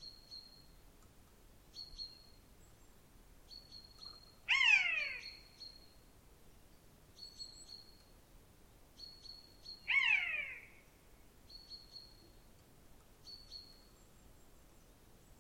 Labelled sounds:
Common Buzzard (Buteo buteo)